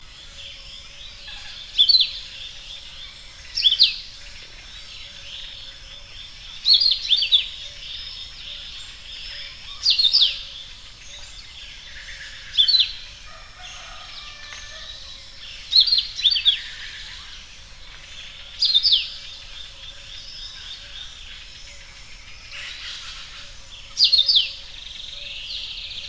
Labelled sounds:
Golden-fronted Greenlet (Pachysylvia aurantiifrons)
- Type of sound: song
- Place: Tucupita area, Delta Amac, Venezuela
- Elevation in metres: 20
- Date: 2003-08-03 06:30
- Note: ID certainty 100%. (Archiv. tape 175 side A track 37 seq. A)